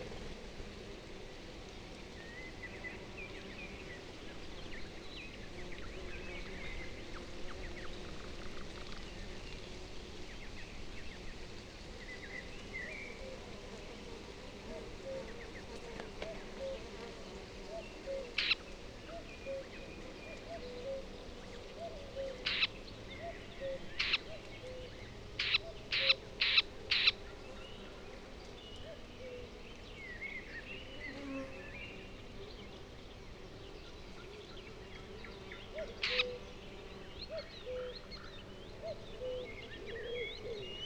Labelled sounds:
Red-backed Shrike (Lanius collurio)
- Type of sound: song